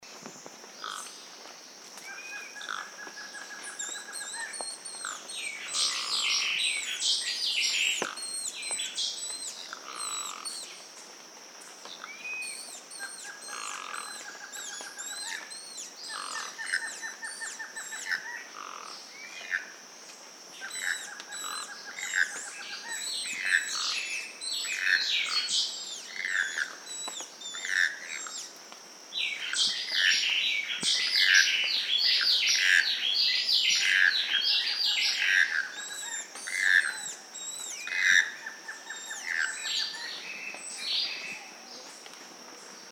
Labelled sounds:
Choco Toucan (Ramphastos brevis)
- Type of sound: call, song
- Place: ca 6.5 km east of Guallabillas, northwest Pichincha, Ecuador
- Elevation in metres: 900
- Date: 2009-06-03 09:31